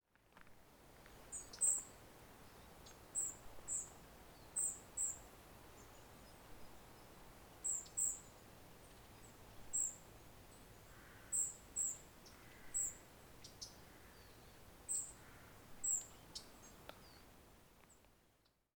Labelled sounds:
Spotted Flycatcher (Muscicapa striata)
- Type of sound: call
- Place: Rùm, Highland Council, Scotland, United Kingdom
- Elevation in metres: 10
- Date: 2021-08-29 08:53